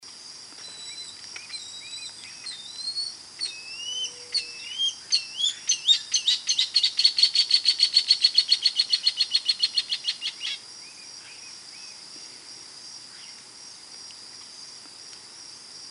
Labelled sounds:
Crescent-chested Puffbird (Malacoptila striata)
- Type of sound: call, song
- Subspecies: striata
- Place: RPPN Serra Bonita, Camacan, BA, Brazil
- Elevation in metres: 600
- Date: 1999-04-30 07:05
- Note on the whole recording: Same bird, after playback of #7